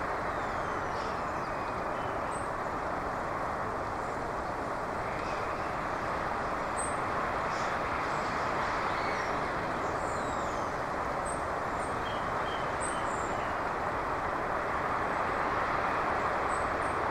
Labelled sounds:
Common Starling (Sturnus vulgaris)
- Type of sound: song